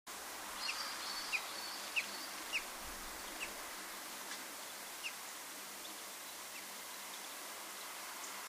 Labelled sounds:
Common Chaffinch (Fringilla coelebs)
- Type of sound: call
- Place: refugio de la serpiente, estepa, Sevilla, Andalucía, Spain
- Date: 2015-12-21